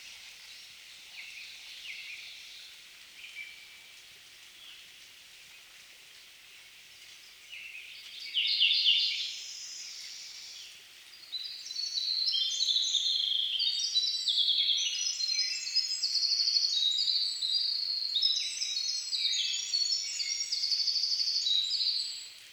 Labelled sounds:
Mourning Warbler (Geothlypis philadelphia)
- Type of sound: song